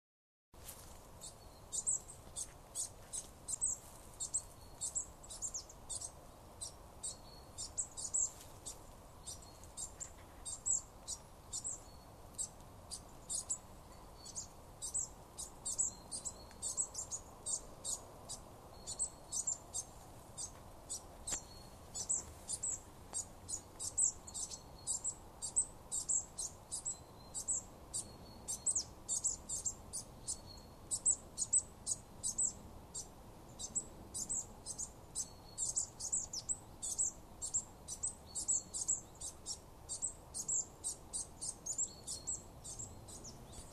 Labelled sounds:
Marsh Tit (Poecile palustris)
- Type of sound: female 'begging' call
- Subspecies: dresseri
- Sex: female
- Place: Monks Wood, Cambridgeshire, England, United Kingdom
- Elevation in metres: 20
- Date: 2012-04-15
- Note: Female 'begging' call (soliciting food from the male), given during the laying and incubation period. This call is very similar to the fledgling begging call